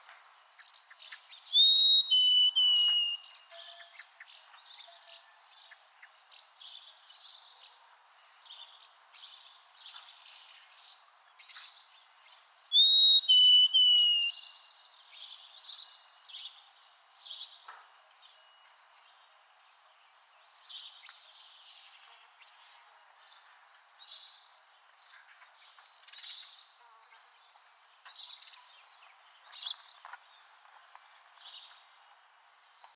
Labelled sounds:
White-throated Sparrow (Zonotrichia albicollis)
- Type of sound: song